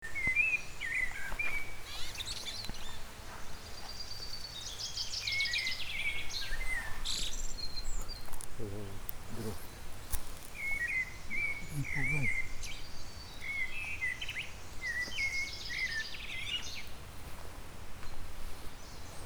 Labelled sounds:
Common Blackbird (Turdus merula)
- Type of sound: song
- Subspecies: aterrimus
- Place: Sym, Astara, Azerbaijan
- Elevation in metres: 500
- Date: 2019-04-18 07:00